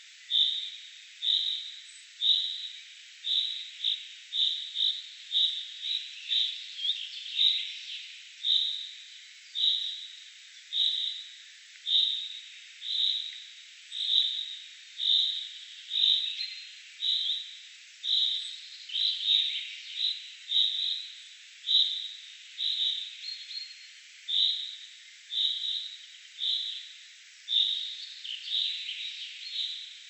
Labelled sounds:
Common Chaffinch (Fringilla coelebs)